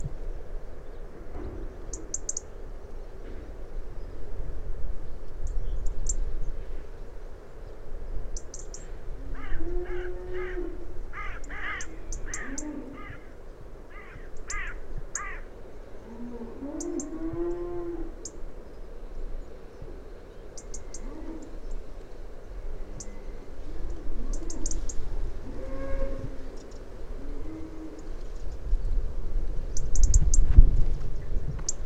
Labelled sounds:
European Robin (Erithacus rubecula)
- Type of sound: call
- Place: Ireland (near Ballyvoge), Cork, County Cork, Ireland
- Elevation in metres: 50
- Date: 2021-09-10 08:00